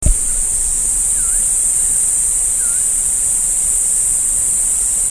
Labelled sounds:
Short-tailed Nighthawk (Lurocalis semitorquatus)
- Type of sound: song
- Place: RPPN Prima Luna, Nova Trento, Santa Catarina, Brazil
- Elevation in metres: 380
- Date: 2009-12-21 20:00